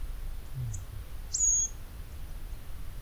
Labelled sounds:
Red-throated Pipit (Anthus cervinus)
- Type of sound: flight call
- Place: Lampedusa e Linosa (near Linosa), Free municipal consortium of Agrigento, Sicily, Italy
- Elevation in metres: 20
- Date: 2023-10-22 09:10